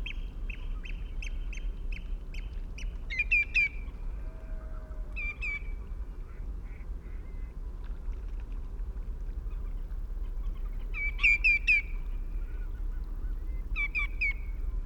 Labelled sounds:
Common Greenshank (Tringa nebularia)
- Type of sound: call